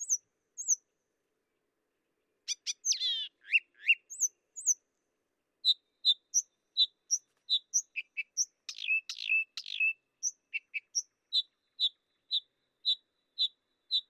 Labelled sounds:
Blyth's Reed Warbler (Acrocephalus dumetorum)
- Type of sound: song